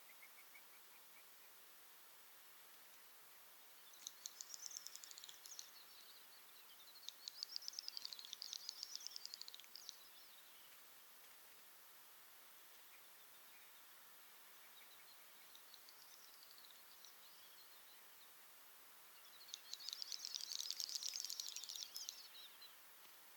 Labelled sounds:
Great Snipe (Gallinago media)
- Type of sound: song